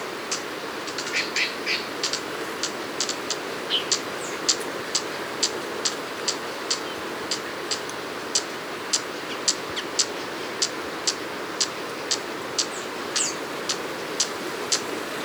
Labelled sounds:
Diamantina Sabrewing (Campylopterus diamantinensis)
- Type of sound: call
- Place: Trilha do Pico da Lapinha, Lapinha da Serra-MG, Minas Gerais, Brazil
- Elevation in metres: 1430
- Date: 2022-03-03 10:00
- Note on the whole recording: não estou 100% seguro desta id, porém bate com chamados do grupo Campylopterus. Um indivíduo foi avistado, fotografado e gravado poucos minutos antes, verificar XC708373